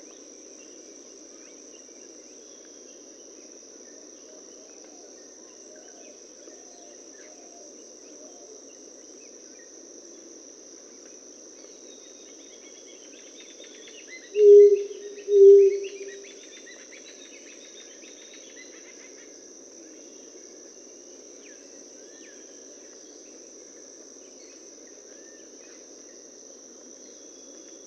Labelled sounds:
Green-billed Coucal (Centropus chlororhynchos)
- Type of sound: song